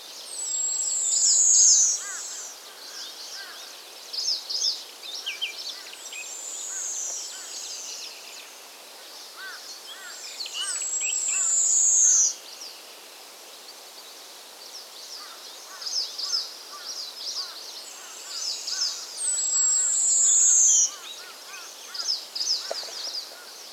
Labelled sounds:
Hume's Leaf Warbler (Phylloscopus humei)
- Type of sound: song